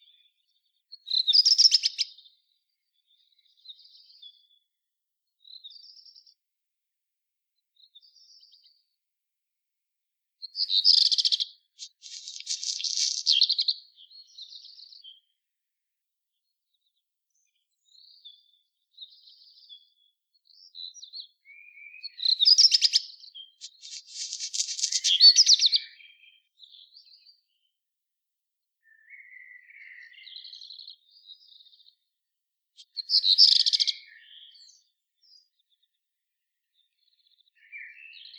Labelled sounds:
Black Redstart (Phoenicurus ochruros)
- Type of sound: song